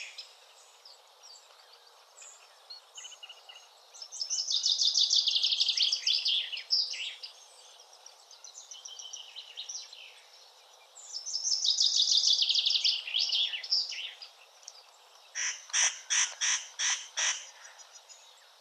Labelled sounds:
Spotted Nutcracker (Nucifraga caryocatactes)